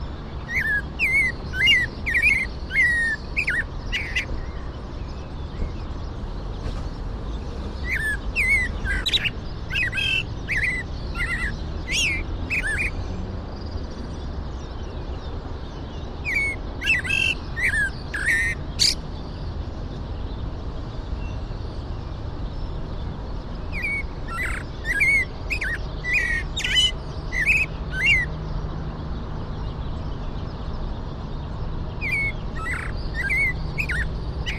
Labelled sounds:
Rufous-backed Thrush (Turdus rufopalliatus)
- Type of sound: song
- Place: Centro administrativo colonia diezmo, Colima, Colima, Colima, Mexico
- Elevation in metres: 600
- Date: 2016-05-18 06:30
- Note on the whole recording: wildtronics mono amplifyed and tascam dr05 parking of the centro administrativo